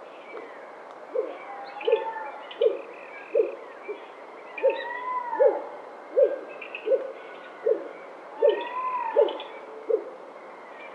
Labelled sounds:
Mottled Owl (Strix virgata)